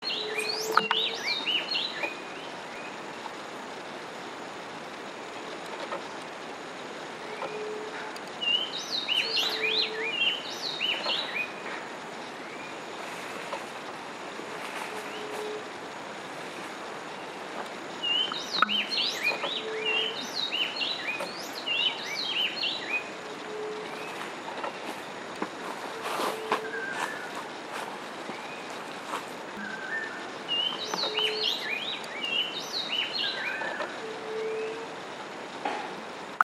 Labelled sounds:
Spot-breasted Wren (Pheugopedius maculipectus)
- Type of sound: song
- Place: La Bomba, Suchitoto, Cuscatlan, El Salvador
- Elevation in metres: 260
- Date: 2014-03-08 10:48